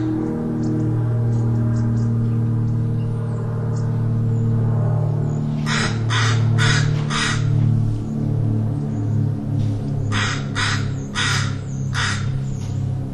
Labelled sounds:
American Crow (Corvus brachyrhynchos)
- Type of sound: call